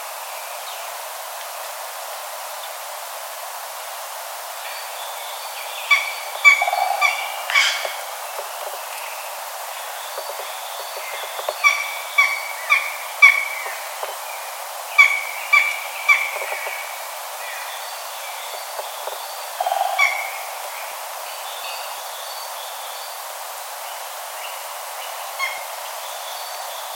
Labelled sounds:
Northern Goshawk (Accipiter gentilis)
- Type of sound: call